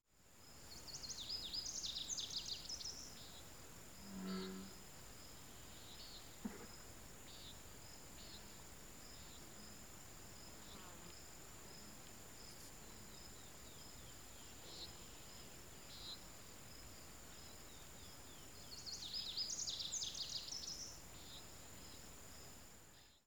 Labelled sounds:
Lazuli Bunting (Passerina amoena)
- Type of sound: song
- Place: Carrizo Canyon, Baca County, Colorado, United States
- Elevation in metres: 1500
- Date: 2016-06-09 20:05
- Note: This bunting continued to sing after the Blue Grosbeak went to bed for the day. Here he is accompanied by a Common Nighthawk and Canyon Wren